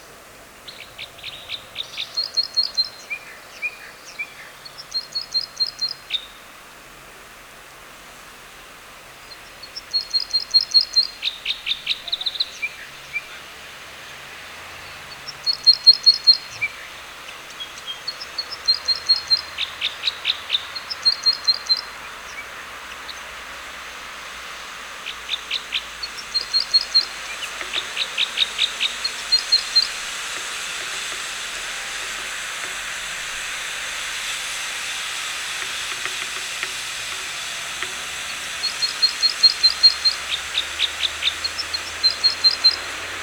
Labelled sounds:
Red Crossbill (Loxia curvirostra)
- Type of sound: song
- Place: Col de Sorba, Haute-Corse, Corse, France
- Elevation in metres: 1311
- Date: 2016-07-24 14:30